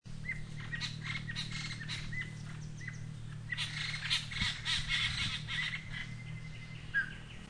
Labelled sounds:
Lesser Necklaced Laughingthrush (Garrulax monileger)
- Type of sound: call
- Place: Tambon Mae Sao, Amphoe Mae Ai, Chang Wat Chiang Mai, Thailand
- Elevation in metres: 1600
- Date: 2019-01-02 07:30